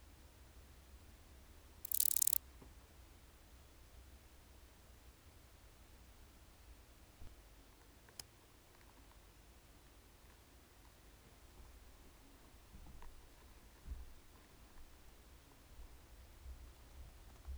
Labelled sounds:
Tropidopola cylindrica
- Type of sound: calling song
- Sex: male
- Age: adult
- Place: Alberese, Salina di San Paolo, Italy
- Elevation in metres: 1
- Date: 2001-10-08
- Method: studio recording
- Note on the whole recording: Calling song, mixed males and females, 25°C